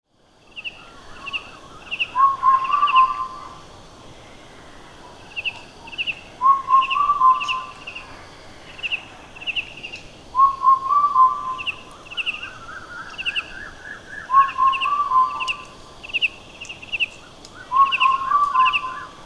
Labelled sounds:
Indian Cuckoo (Cuculus micropterus)
- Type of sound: song
- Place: Wildlife Institute of India Campus, Uttarakhand, India
- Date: 2019-04-19 4:30